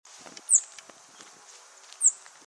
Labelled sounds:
Rock Bunting (Emberiza cia)
- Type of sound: contact calls
- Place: Rüdesheim, Hessen, Germany
- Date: 2008-05-01 09:27
- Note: 2 birds foraging on the ground; high-pass-filtered